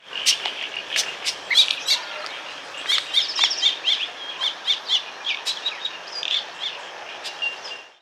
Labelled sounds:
White-breasted Woodswallow (Artamus leucorynchus)
- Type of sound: call, flight call
- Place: McPherson Road Swamp, Tuggerah, New South Wales, Australia
- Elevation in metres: 0
- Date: 2015-10-01 18:00